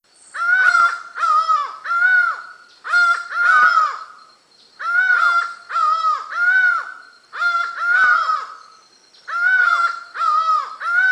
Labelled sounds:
Laughing Falcon (Herpetotheres cachinnans)
- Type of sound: song
- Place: Barra do Rio Azul, Rio Grande do Sul, Brazil
- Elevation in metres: 340
- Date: 2013-03-08 07:16